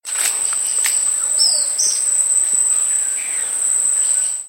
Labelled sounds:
Ruddy-tailed Flycatcher (Terenotriccus erythrurus)
- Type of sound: song
- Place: Roura, Beauséjour, French Guiana
- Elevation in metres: 110
- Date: 2019-09-15 10:30